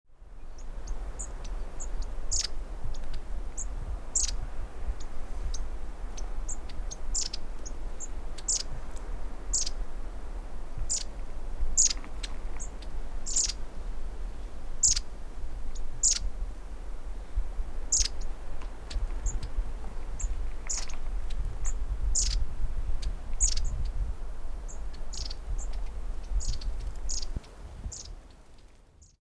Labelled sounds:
Long-tailed Tit (Aegithalos caudatus)
- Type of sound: call
- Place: sierra de Andujar, La Lancha (Andalucia), Spain
- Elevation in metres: 420
- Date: 2013-02-05